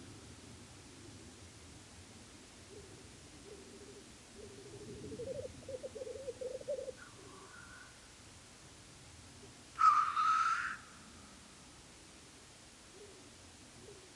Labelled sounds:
Black Grouse (Lyrurus tetrix)
- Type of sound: song